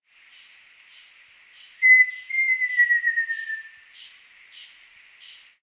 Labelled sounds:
Black-faced Antthrush (Formicarius analis)
- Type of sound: song
- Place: Pantiacolla Lodge, Madre de Dios, Peru
- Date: 2009-07-28 11:00
- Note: ID certainty 100%. (Archiv. tape 546 side A track 5 seq. A)